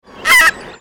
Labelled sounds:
Greater White-fronted Goose (Anser albifrons)
- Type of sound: flight call
- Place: Huddinge, Stockholm, Stockholms län, Sweden
- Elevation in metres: 30
- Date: 2019-04-06 08:00